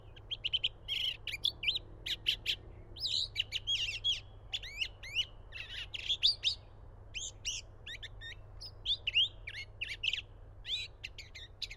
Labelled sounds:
Curve-billed Thrasher (Toxostoma curvirostre)
- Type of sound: song
- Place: Ciudad Victoria, Ciudad Victoria, Tamaulipas, Mexico
- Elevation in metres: 320
- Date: 2016-03-30 16:30